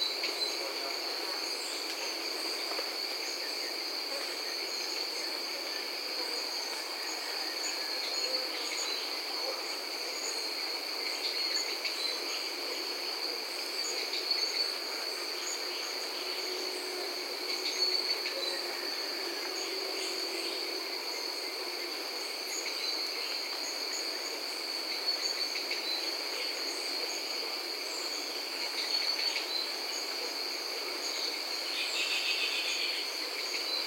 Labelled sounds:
Hispaniolan Woodpecker (Melanerpes striatus)